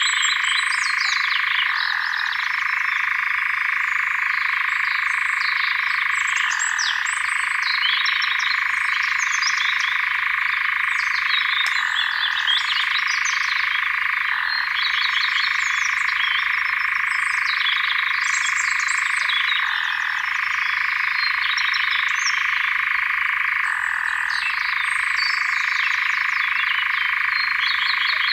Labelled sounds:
European Nightjar (Caprimulgus europaeus)